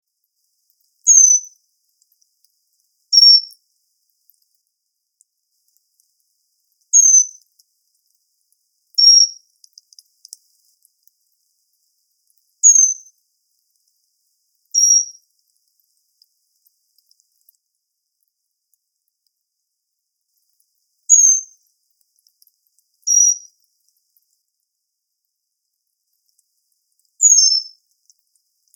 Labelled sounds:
Pygmy Cupwing (Pnoepyga pusilla)
- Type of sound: song
- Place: 林芝市, 西藏自治区, China
- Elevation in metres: 1100
- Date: 2020-10-04 18:18